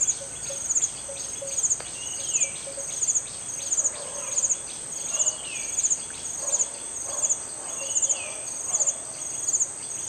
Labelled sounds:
Puff-throated Babbler (Pellorneum ruficeps)
- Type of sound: call